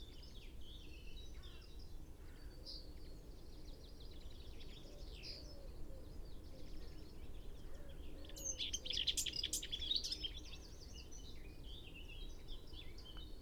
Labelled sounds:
Lesser Whitethroat (Curruca curruca)
- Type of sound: song